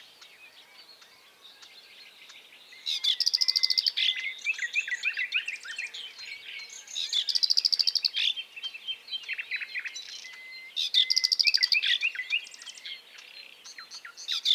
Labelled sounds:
Common Whitethroat (Curruca communis)